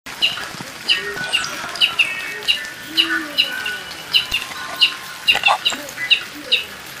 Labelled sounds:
Brazilian Tanager (Ramphocelus bresilia)
- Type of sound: song
- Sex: female
- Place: Santa Cruz Cabrália, Bahia, Brazil
- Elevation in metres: 130
- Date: 2017-07-27 09:27